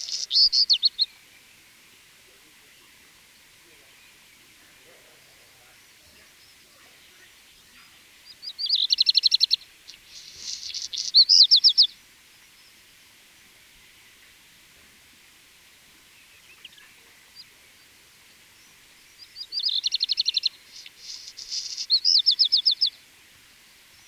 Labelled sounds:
Black Redstart (Phoenicurus ochruros)